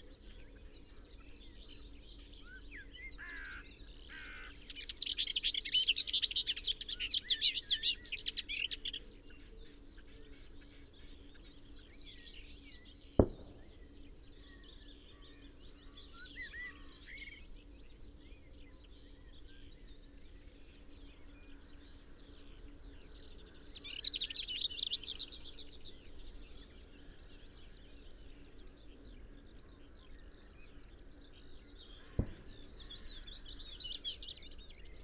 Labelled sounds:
Lesser Whitethroat (Curruca curruca)
- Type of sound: song